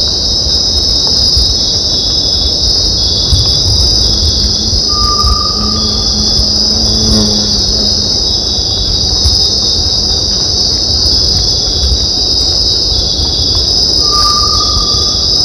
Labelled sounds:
Grey Tinamou (Tinamus tao)
- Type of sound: duet